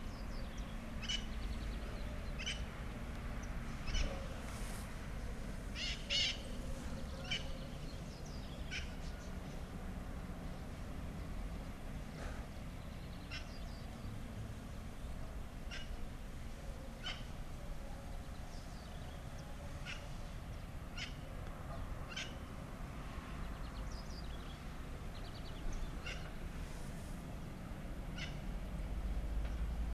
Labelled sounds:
Mitred Parakeet (Psittacara mitratus)
- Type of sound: call